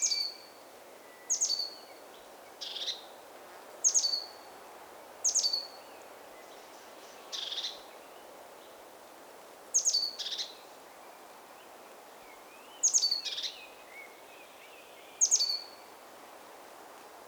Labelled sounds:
African Blue Tit (Cyanistes teneriffae)
- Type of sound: alarm call